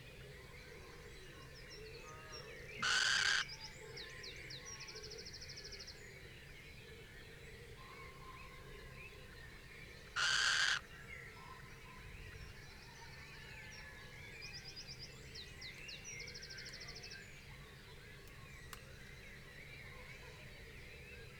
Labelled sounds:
Little Owl (Athene noctua)
- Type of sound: call